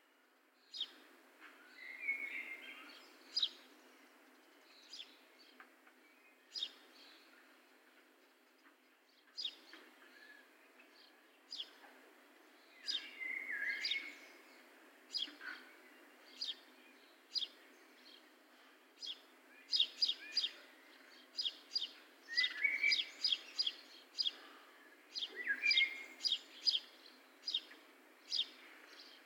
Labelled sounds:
Common Blackbird (Turdus merula)